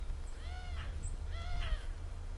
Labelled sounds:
Eurasian Collared Dove (Streptopelia decaocto)
- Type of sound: call, flight call
- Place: Tifanet. Fabryka ruchu. Bułka A. (near Kęty), Powiat oświęcimski, Małopolskie, Poland
- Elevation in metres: 280
- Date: 2022-01-07 12:35